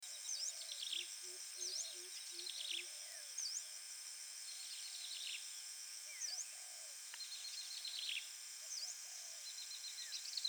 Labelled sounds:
Yellow-bellied Prinia (Prinia flaviventris)
- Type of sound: song
- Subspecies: delacouri
- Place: Sorng Rokavorn Community Forest, Oddar Meanchey Province, Cambodia
- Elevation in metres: 50
- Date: 2010-11-27 00:00